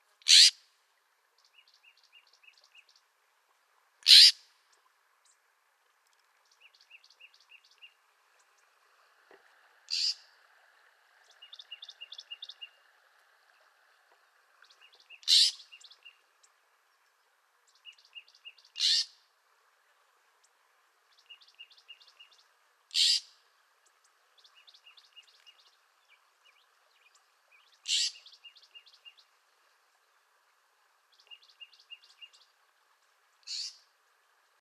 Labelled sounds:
California Scrub Jay (Aphelocoma californica)
- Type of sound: call